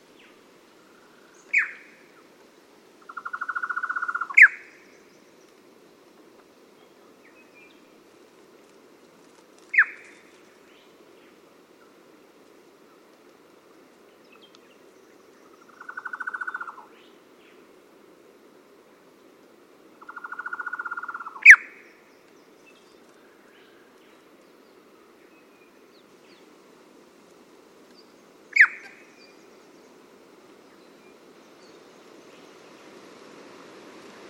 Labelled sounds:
Yellow-throated Honeyeater (Nesoptilotis flavicollis)
- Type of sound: Call